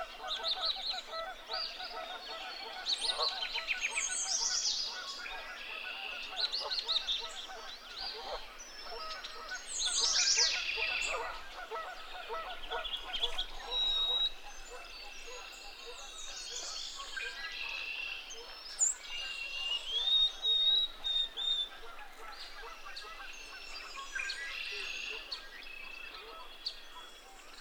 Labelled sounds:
Harris's Sparrow (Zonotrichia querula)